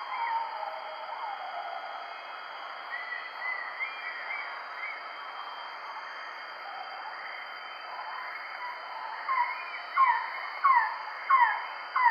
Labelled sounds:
Red-naped Trogon (Harpactes kasumba)
- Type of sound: song